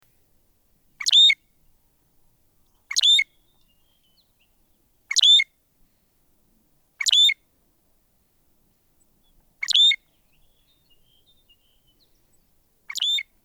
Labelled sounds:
Loggerhead Shrike (Lanius ludovicianus)
- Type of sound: song
- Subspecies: gambeli
- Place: Mesa CR 2, Mesa Co., Colorado, United States
- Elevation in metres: 1300
- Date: 2011-04-27 09:40
- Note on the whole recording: natural vocalization; second song type from the same bird as XC76962